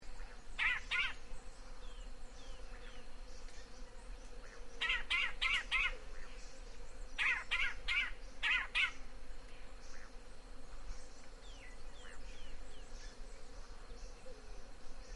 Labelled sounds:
White-edged Oriole (Icterus graceannae)
- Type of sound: call
- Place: Chaparri Lodge, Lambayeque, Peru
- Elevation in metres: 440
- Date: 2011-05-10 06:44